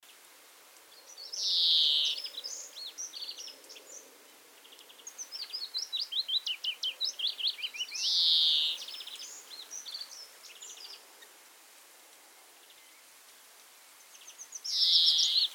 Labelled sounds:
European Greenfinch (Chloris chloris)
- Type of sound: song
- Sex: male
- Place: Castricum, Castricum, Noord-Holland, Netherlands
- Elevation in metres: 0
- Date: 2014-04-12 11:12